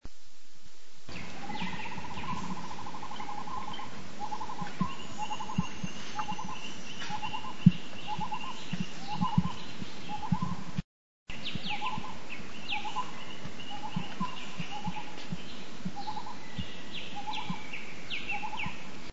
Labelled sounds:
Lineated Barbet (Psilopogon lineatus)
- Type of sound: song
- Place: Mae Ping, Thailand